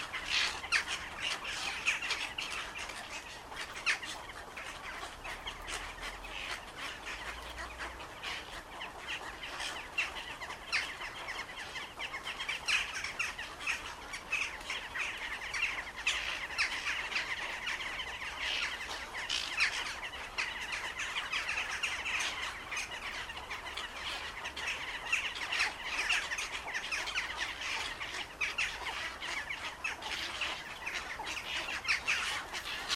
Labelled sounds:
Western Cattle Egret (Bubulcus ibis)
- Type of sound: call